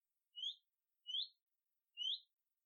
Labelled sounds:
Common Redstart (Phoenicurus phoenicurus)
- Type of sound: call
- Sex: male
- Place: Ombrée d'Anjou, Maine-et-Loire, Pays de la Loire, France
- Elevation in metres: 90
- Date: 2019-04-12 16:00